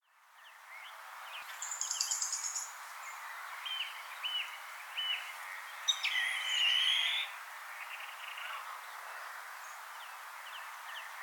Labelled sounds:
Song Thrush (Turdus philomelos)
- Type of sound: song
- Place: Arnhem, Arnhem, Gelderland, Netherlands
- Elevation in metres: 10
- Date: 2014-05-15 21:30
- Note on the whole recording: Very deviant song of Song Thrush. At first a mystery bird, I finally managed to see the bird. In the background e.g. a 'normal' singing Song Thrush. Recording modified slightly (high-pass filtering, noise removal)